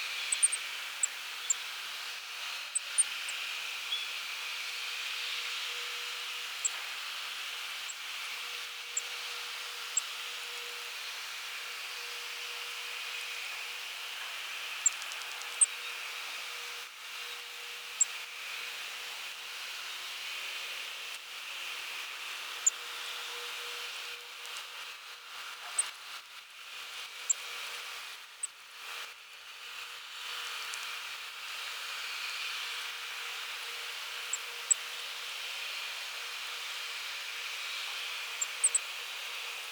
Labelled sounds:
Golden-crowned Kinglet (Regulus satrapa)